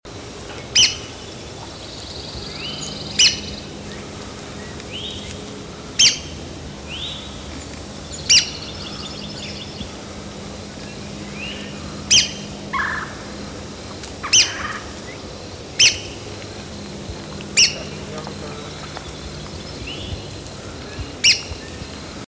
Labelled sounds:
Red-cockaded Woodpecker (Leuconotopicus borealis)
- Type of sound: call
- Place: Babcock-Webb Wildlife Management Area, Punta Gorda, Florida, United States
- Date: 2007-03-22